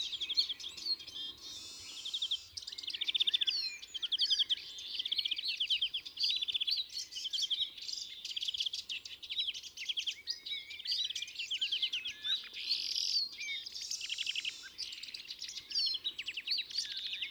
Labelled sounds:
European Greenfinch (Chloris chloris)
- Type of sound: song